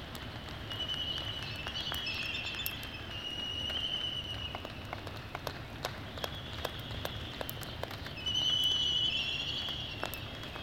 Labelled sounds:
Laysan Albatross (Phoebastria immutabilis)
- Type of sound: bill clappering